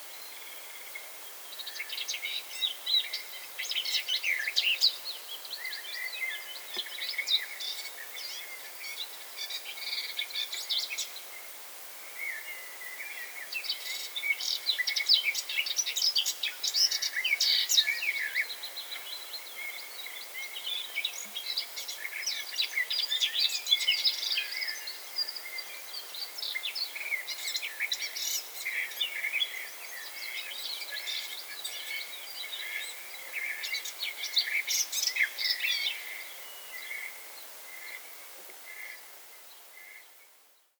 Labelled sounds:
Garden Warbler (Sylvia borin)
- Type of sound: song